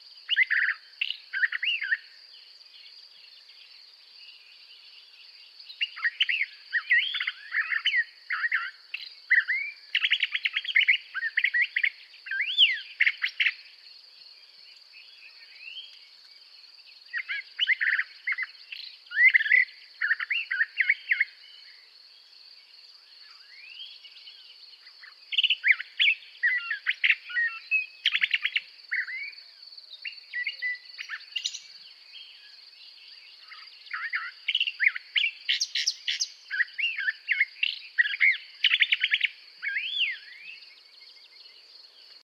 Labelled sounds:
Curve-billed Thrasher (Toxostoma curvirostre)
- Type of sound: song